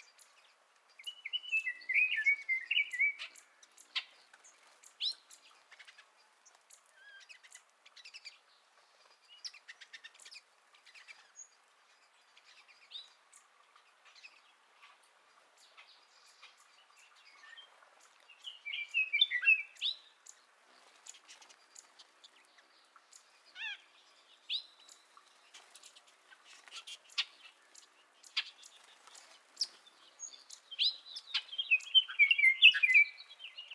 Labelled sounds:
Scott's Oriole (Icterus parisorum)